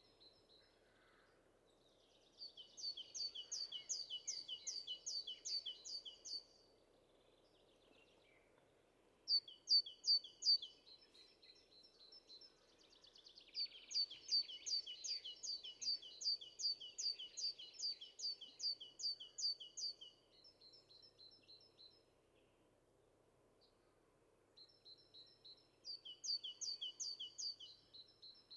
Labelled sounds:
Great Tit (Parus major)
- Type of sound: song